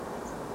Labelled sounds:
Common Firecrest (Regulus ignicapilla)
- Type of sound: nocturnal flight call
- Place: Reims, Marne, Grand Est, France
- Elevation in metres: 100
- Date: 2020-09-02 01:00